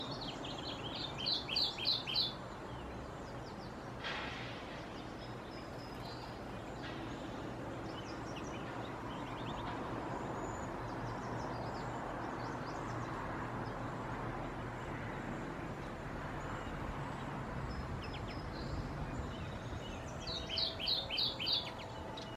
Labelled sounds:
Kentucky Warbler (Geothlypis formosa)
- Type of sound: song
- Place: San Francisco Peninsula (near Pacifica), San Mateo County, California, United States
- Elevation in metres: 10
- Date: 2020-05-12 10:00